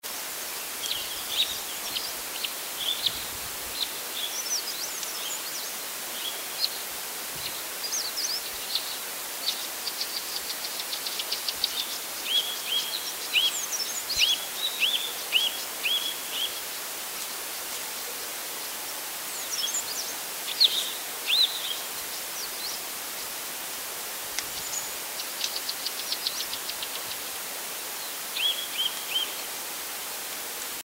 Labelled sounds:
White-tailed Nuthatch (Sitta himalayensis)
- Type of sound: call, song
- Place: Cheer Pheasant overlook, Pangot, Uttarakhand, India
- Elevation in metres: 2200
- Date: 2011-03-04
- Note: several birds moving through the tree line below us